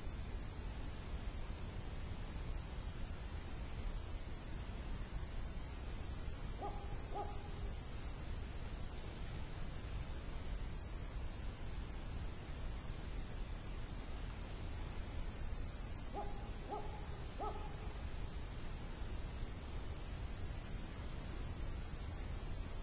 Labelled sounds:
Ural Owl (Strix uralensis)
- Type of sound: alarm call